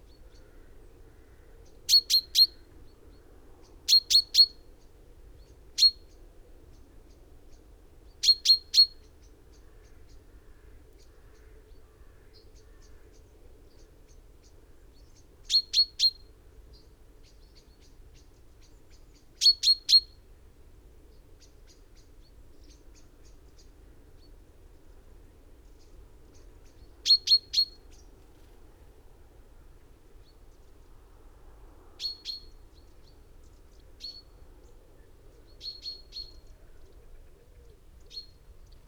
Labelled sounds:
Common Chaffinch (Fringilla coelebs)
- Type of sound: call